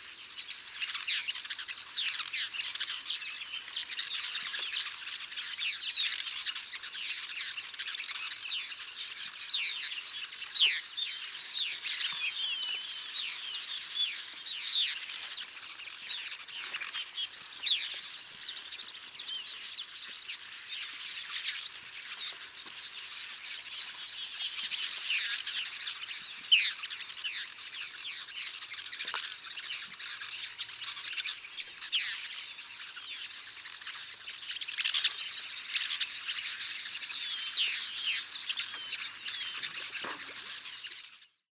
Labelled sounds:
South African Cliff Swallow (Petrochelidon spilodera)
- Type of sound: call